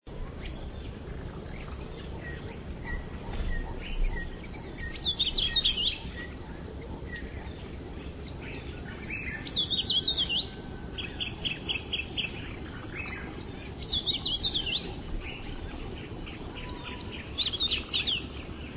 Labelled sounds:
Little Yellow Flycatcher (Erythrocercus holochlorus)
- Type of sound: song
- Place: Tanga Region: Handeni District; Magambazi Forest Reserve, Tanzania
- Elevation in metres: 650
- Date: 2012-03-05 07:56
- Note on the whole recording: A small family party in a mixed-species flock that originated in small patch of evergreen forest in a valley in miombo woodland